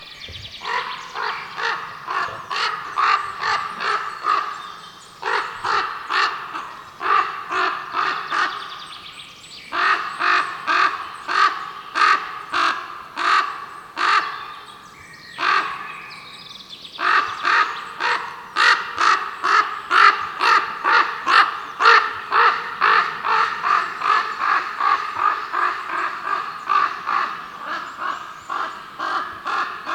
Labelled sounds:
Northern Raven (Corvus corax)
- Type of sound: call, flight call
- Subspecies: corax
- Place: Tegeler Forst, Berlin, Germany
- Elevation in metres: 60
- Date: 2017-05-14 08:30
- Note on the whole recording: two birds present, one calling intensively, in the beginning while flying around in circles between the trees, later perched in a tall tree